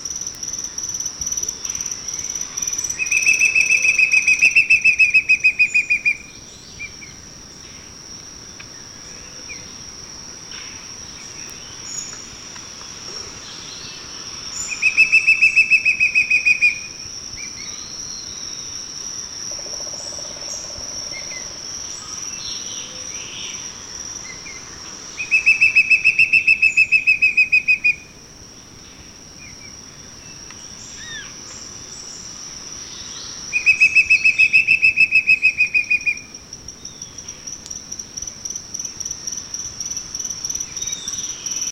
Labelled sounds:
Western Fire-eye (Pyriglena maura)
- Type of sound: song